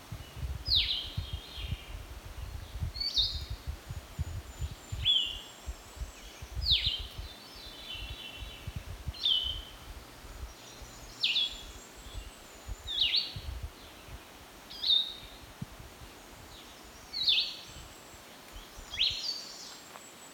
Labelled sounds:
Blue-headed Vireo (Vireo solitarius)
- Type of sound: song